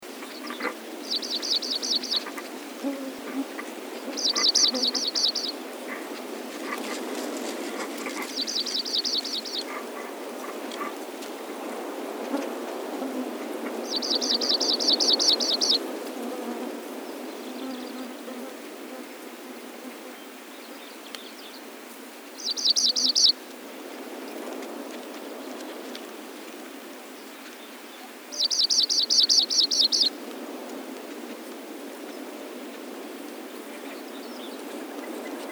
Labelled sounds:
Richard's Pipit (Anthus richardi)
- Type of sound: song
- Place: Honghe National Nature Reserve, Heilongjiang, China
- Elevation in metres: 50
- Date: 2012-07-01 10:10
- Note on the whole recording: Singing from high above a ploughed arable field. Several birds holding territory in this area. Often perching on the top of scattered (planted) 1-2m tall conifers in the area. Possibly the same bird as on XC113402